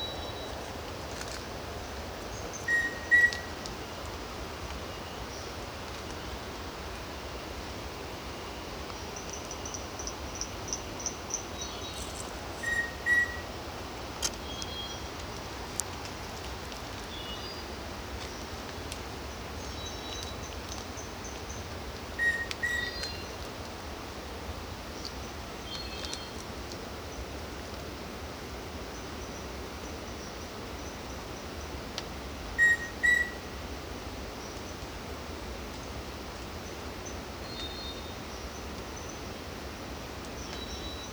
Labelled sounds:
Rufous-breasted Antthrush (Formicarius rufipectus)
- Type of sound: song